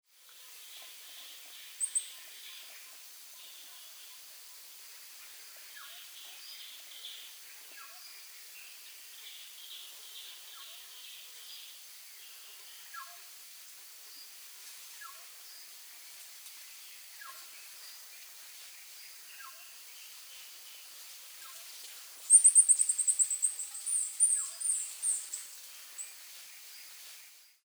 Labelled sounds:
Grauer's Broadbill (Pseudocalyptomena graueri)
- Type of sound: call, flight call
- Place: Mubwindi trail, Ruhija, Bwindi Impenetrable Forest, Uganda
- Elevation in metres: 2200
- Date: 2015-02-27 10:35
- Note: One member of a pair (see XC237575) calling from a low perch, then flying away. Habitat: primary montane forest